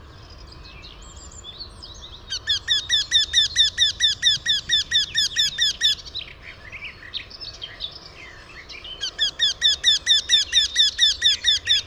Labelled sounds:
Eurasian Wryneck (Jynx torquilla)
- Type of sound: song